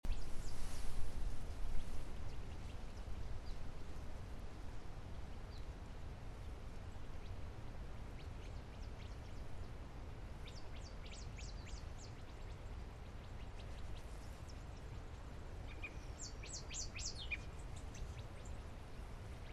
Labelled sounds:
Tit-like Dacnis (Xenodacnis parina)
- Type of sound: call
- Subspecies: petersi
- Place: Huascaran NP, E side Abra Portachuelo, Ancash dept., Peru
- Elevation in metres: 4200
- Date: 2016-08-10 08:30
- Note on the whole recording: Noisy Xenodacnis are extremely common in this region. Different individuals to XC350702